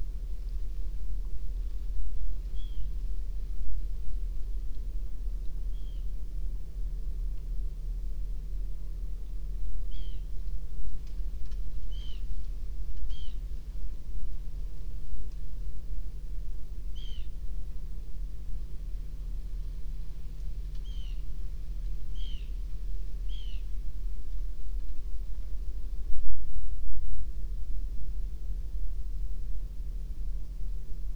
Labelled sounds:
Arctic Tern (Sterna paradisaea)
- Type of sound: call, flight call
- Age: juvenile
- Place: Rosslare Harbour, Wexford, County Wexford, Ireland
- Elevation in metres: 20
- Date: 2023-07-27 01:30
- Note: Nocturnal juv following adult